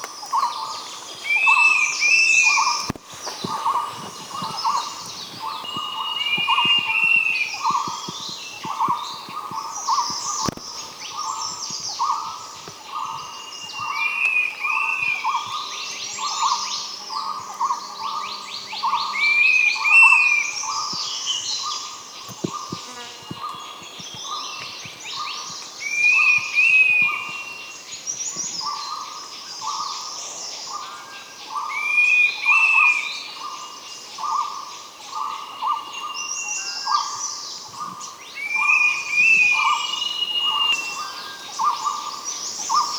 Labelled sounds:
Spectacled Barwing (Actinodura ramsayi)
- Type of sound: song
- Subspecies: ramsayi
- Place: Doi Inthanon National Park, Chiang Mai, Thailand
- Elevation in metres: 1600
- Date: 2024-02-28 06:00